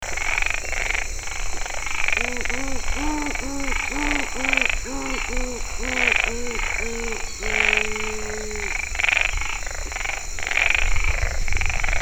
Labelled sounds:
Rufescent Tiger Heron (Tigrisoma lineatum)
- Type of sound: song
- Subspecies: marmoratum
- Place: Estancia La Fidelidad, Argentina
- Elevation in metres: 140
- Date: 2014-08-19 07:00